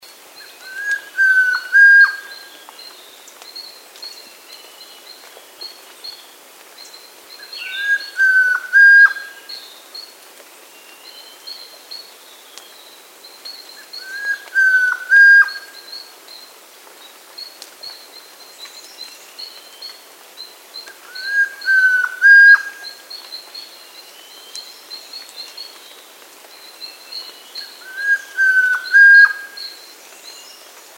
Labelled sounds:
Chestnut-crowned Antpitta (Grallaria ruficapilla)
- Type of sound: song
- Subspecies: ruficapilla
- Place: Cabañas San Isidro, Cosanga, Napo, Ecuador
- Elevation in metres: 2100
- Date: 2001-11-13 07:00